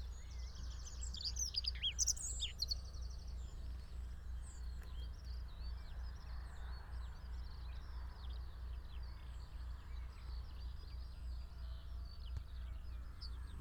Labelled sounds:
Dunnock (Prunella modularis)
- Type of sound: song